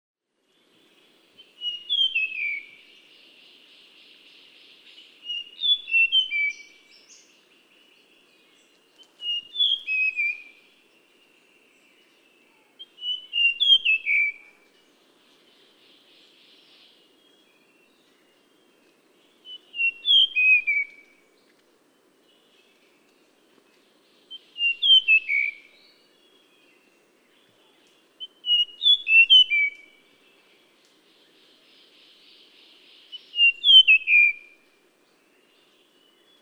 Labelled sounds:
Olive-flanked Ground Robin (Cossypha anomala)
- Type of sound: song
- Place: Chowo forest, Nyika NP, Zambia
- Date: 2017-12-09 09:15